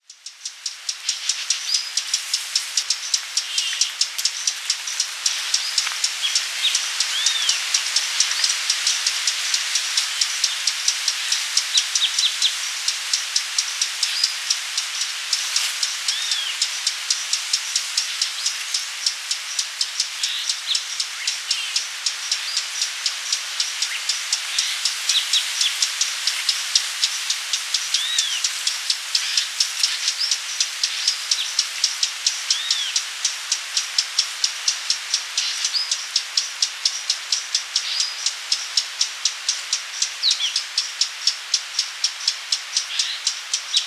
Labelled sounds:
Plain Flowerpecker (Dicaeum minullum)
- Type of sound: alarm call
- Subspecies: olivaceum
- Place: Pha Chong Sai, Muang Yai, Wiang Kaen District, Chiang Rai, Thailand
- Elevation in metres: 650
- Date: 2023-01-28 12:17